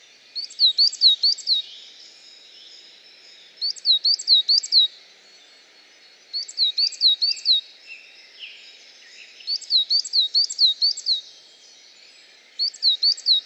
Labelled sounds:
Coal Tit (Periparus ater)
- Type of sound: call, song, "kinglet calls"
- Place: Ville-d'Avray, Hauts-de-Seine, Île-de-France, France
- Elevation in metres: 130
- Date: 2020-03-20 06:30